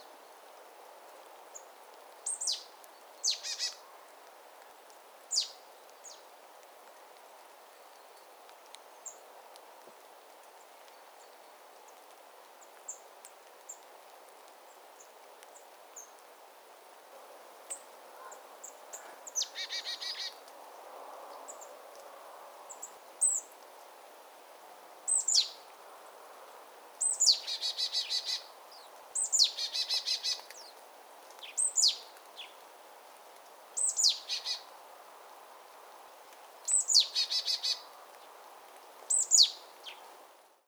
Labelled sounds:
Marsh Tit (Poecile palustris)
- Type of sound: call